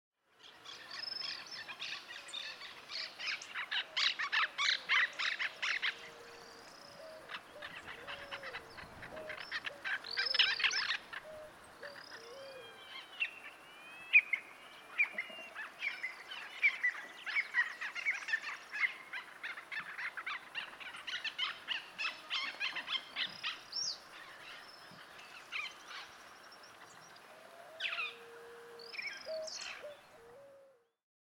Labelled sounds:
Blue-crowned Parakeet (Thectocercus acuticaudatus)